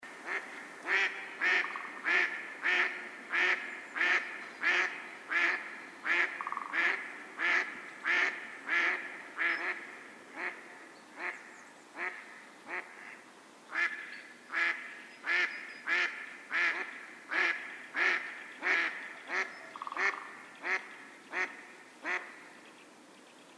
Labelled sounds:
Mallard (Anas platyrhynchos)
- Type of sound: alarm call
- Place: Saasveld, Dinkelland, Overijssel, Netherlands
- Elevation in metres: 10
- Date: 2013-03-03 09:00